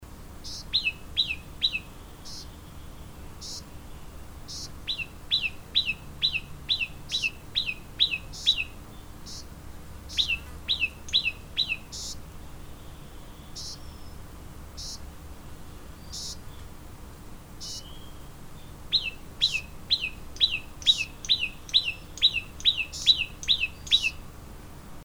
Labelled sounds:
Common Tailorbird (Orthotomus sutorius)
- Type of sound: song
- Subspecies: maculicollis
- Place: Gunung Brinchang, Cameron Highlands, Pahang, Malaysia
- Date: 2010-06-04 9:20
- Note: In vegetation next to Telekom Station